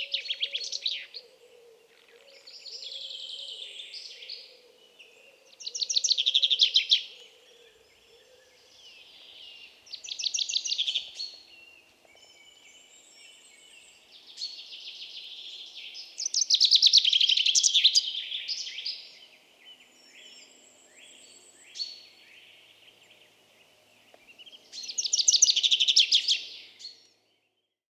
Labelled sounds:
Common Chaffinch (Fringilla coelebs)
- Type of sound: song